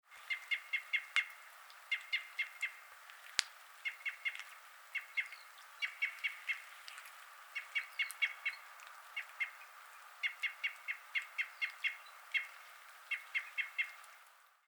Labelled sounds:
Red Crossbill (Loxia curvirostra)
- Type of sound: call
- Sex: male
- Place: Gmina Lipowiec Kościelny, Mława County, Masovian Voivodeship, Poland
- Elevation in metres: 160
- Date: 2014-01-08 11:30
- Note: Habitat: coniferous forest - larch and pine